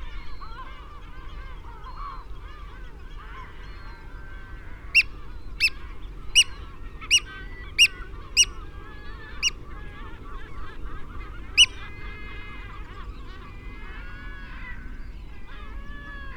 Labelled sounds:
Eurasian Oystercatcher (Haematopus ostralegus)